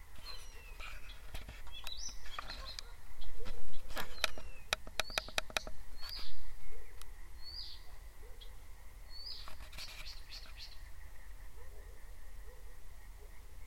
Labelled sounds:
Blyth's Reed Warbler (Acrocephalus dumetorum)
- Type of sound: song